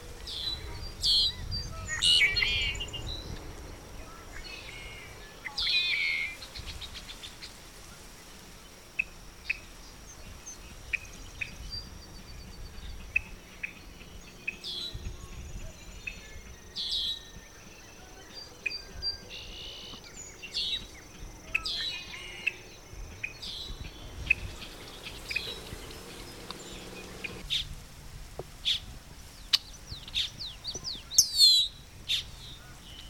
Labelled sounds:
Red-winged Blackbird (Agelaius phoeniceus)